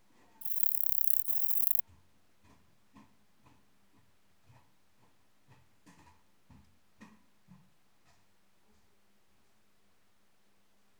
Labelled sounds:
Prenj Meadow Bush-cricket (Metrioptera prenjica)
- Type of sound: calling song